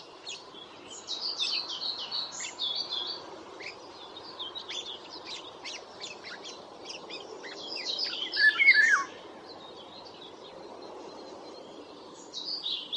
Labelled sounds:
Eurasian Golden Oriole (Oriolus oriolus)